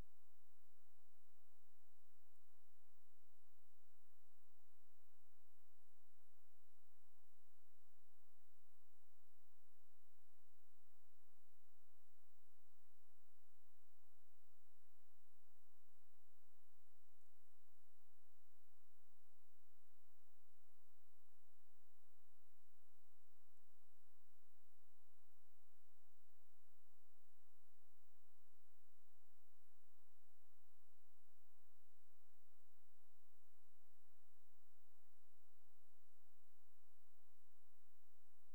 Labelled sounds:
Macpherson's Striped Bush-cricket (Odontura macphersoni)